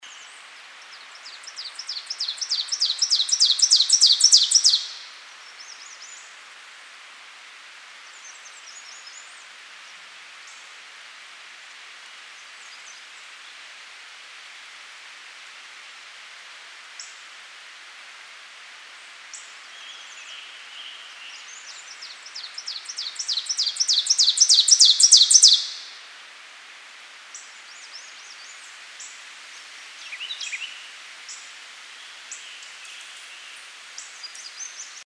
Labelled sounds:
Ovenbird (Seiurus aurocapilla)
- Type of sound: call, song
- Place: Theodore A Parker III Natural Area, Lancaster Co, PA, United States
- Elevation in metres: 160
- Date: 2012-05-08 11:55
- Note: two songs after playback from a bird sitting about 2m up in witch hazel beside creek in hardwood forest patch. Calls in flight as it departs the song perch at very end of cut